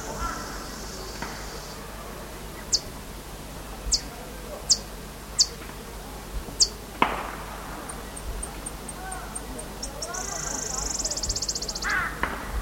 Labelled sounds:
Gansu Leaf Warbler (Phylloscopus kansuensis)
- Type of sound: song